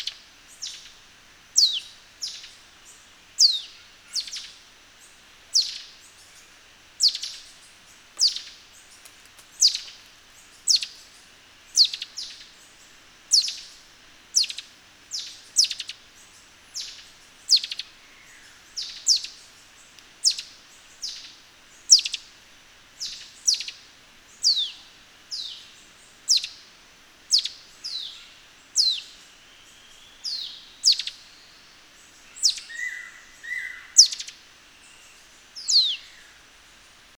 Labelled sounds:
Fulvous Shrike-Tanager (Lanio fulvus)
- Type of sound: call